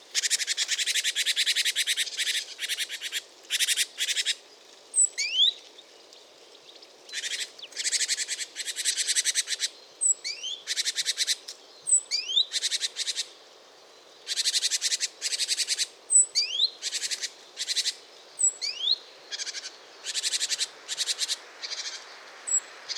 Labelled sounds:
Great Tit (Parus major)
- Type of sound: alarm call, call, chatter
- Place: Moisson, Yvelines, Île-de-France, France
- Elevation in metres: 30
- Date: 2021-03-07 08:00